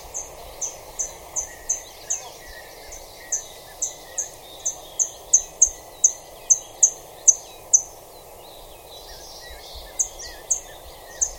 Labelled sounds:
Buff-barred Warbler (Phylloscopus pulcher)
- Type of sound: call
- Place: Gaodianzi, Rilong, Sichuan, China
- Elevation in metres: 3500
- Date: 2015-06-07 08:00